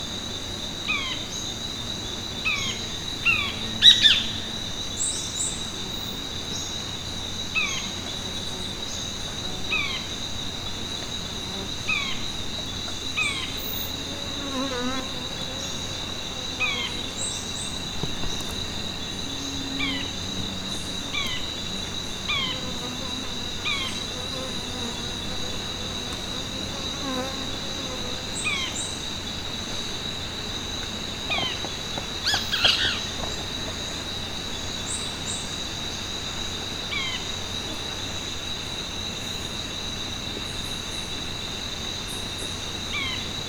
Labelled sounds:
Dusky-chested Flycatcher (Myiozetetes luteiventris)
- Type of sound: song
- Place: Los Indios, Pando, BO, Bolivia
- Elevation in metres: 150
- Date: 2005-10-20 08:14
- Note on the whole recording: track T242. Habitat: Tall riverine forest. Weather: Overcast. Perch height: 15m. Distance to observer: 15m. Id-ed by: Sight. Sex of main vocalizer: Trio. Number vocalizing: 2